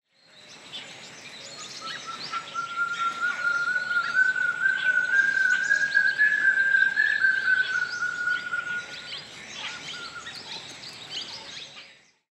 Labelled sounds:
Common Hawk-Cuckoo (Hierococcyx varius)
- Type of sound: song
- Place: Bardiya National Park, Bardiya, Lumbini Province, Nepal
- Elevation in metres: 170
- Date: 2023-02-25 14:00